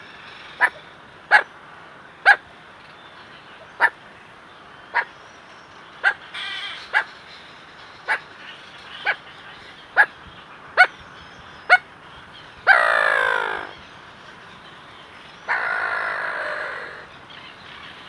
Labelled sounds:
Bridled Tern (Onychoprion anaethetus)
- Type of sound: call
- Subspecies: anaethetus
- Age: adult
- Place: Lady Eliott Island Airstrip (near Bogie), Gladstone Regional, Queensland, Australia
- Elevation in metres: 0
- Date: 2019-11-27 04:50